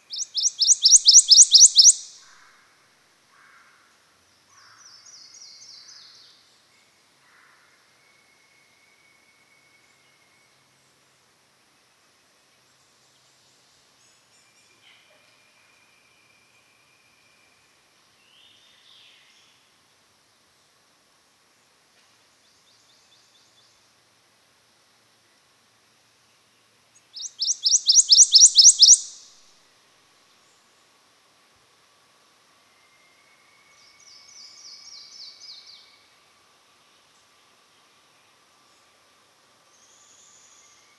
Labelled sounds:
Prothonotary Warbler (Protonotaria citrea)